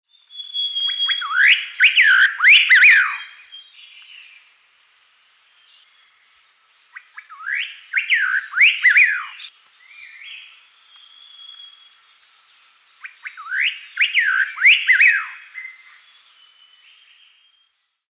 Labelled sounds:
Striated Laughingthrush (Grammatoptila striata)
- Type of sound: song
- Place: Lava, Darjeeling, West Bengal, India
- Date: 2001-04-06